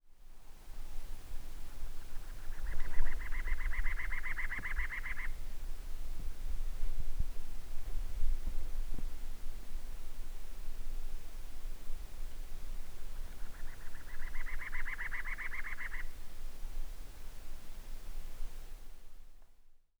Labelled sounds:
Cactus Wren (Campylorhynchus brunneicapillus)
- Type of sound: call
- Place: Boy Scout Trailhead (near Twentynine Palms), San Bernardino County, California, United States
- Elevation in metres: 1200
- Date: 2023-01-21 07:51